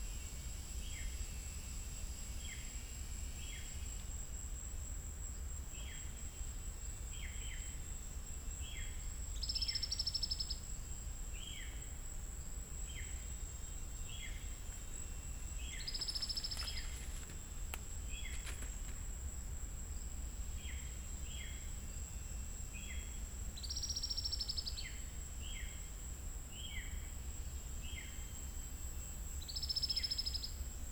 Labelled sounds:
Blue-crowned Manakin (Lepidothrix coronata)
- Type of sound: song